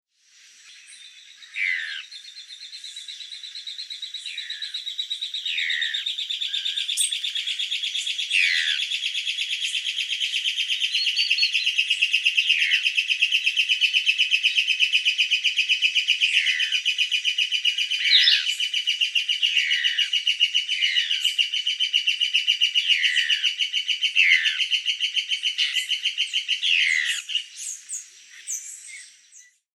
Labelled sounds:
Tawny-winged Woodcreeper (Dendrocincla anabatina)
- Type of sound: song
- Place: Esquinas lodge, Piedras Blancas NP, Puntarenas, Costa Rica
- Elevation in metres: 100
- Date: 2010-03-22 10:00
- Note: (Background: Bicoloured Antbird)